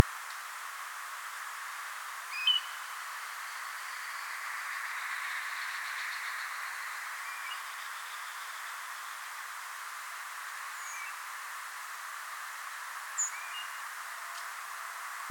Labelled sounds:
European Golden Plover (Pluvialis apricaria)
- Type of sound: flight call
- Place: Maarn, Utrechtse Heuvelrug, Utrecht, Netherlands
- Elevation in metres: 10
- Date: 2018-11-14 21:00